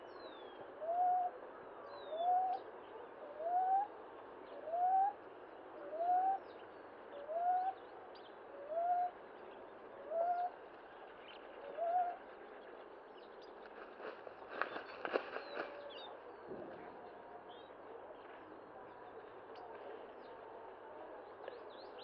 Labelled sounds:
Common Ground Dove (Columbina passerina)
- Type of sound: song
- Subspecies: pallescens
- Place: Guadalupe Etla, San Lorenzo Cacaotepec, Oaxaca, Mexico
- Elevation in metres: 1600
- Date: 2022-07-23 11:05